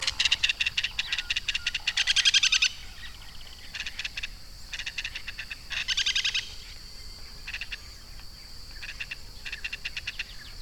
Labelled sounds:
Ringed Kingfisher (Megaceryle torquata)
- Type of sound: ID certainty 90%. (Archiv. tape 376 side B track 17 seq. A)